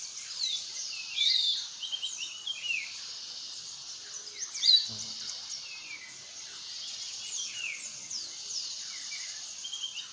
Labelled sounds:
Piratic Flycatcher (Legatus leucophaius)
- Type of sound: song
- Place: El Valle de Antón, Coclé Province, Panama
- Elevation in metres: 600
- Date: 2021-06-12 05:59
- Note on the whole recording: Creek and cicada noise